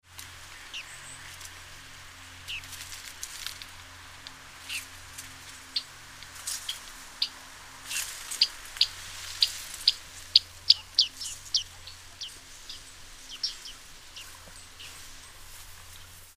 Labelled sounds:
Bearded Reedling (Panurus biarmicus)
- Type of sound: alarm call, call, flight call
- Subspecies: biarmicus
- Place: Gmina Stegna (near Gdańsk), Gdańsk, Pomeranian Voivodeship, Poland
- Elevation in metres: 0
- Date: 2014-10-05 10:00
- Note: Two types of call - on the beginning bird moving in the reeds, and after alarm in the flight - In natural environment and sound level